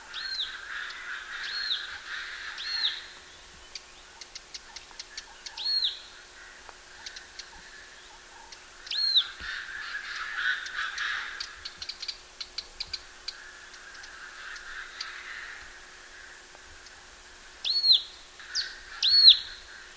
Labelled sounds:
Brown Prinia (Prinia polychroa)
- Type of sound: call, song
- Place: Tmat Boey, Preah Vihear Province, Cambodia
- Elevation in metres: 70
- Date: 2015-02-09 08:00